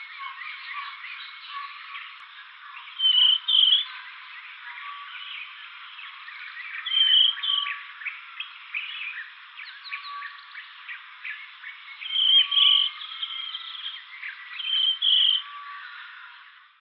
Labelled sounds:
Grey Tit-Flycatcher (Myioparus plumbeus)
- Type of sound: song